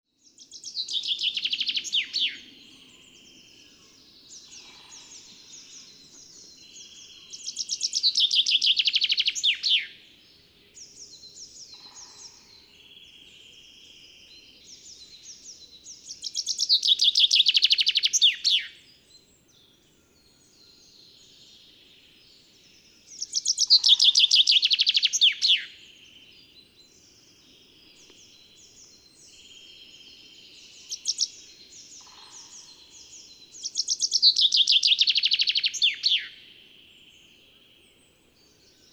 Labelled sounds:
Common Chaffinch (Fringilla coelebs)
- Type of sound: song
- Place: Francheville, Côte-d'Or, Bourgogne, France
- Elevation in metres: 420
- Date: 2015-03-10 08:00